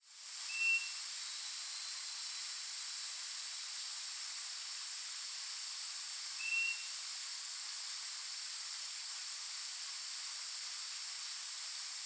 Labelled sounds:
Short-tailed Scimitar Babbler (Napothera danjoui)
- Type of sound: song
- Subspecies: parvirostris
- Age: adult
- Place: Bach Ma National Park, Vietnam
- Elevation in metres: 1000
- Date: 2022-06-03 12:30